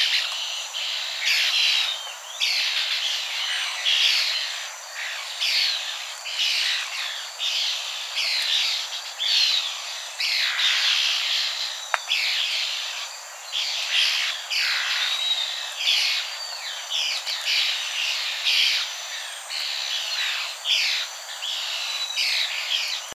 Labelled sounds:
White-plumed Antbird (Pithys albifrons)
- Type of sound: call